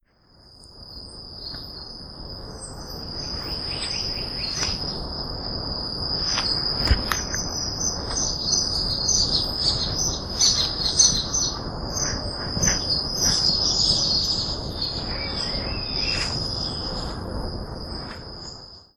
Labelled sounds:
Grey-rumped Treeswift (Hemiprocne longipennis)
- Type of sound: call
- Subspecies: wallacii
- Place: Palolo, Sulawesi Tengah, Indonesia
- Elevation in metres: 600
- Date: 2012-06-26 09:00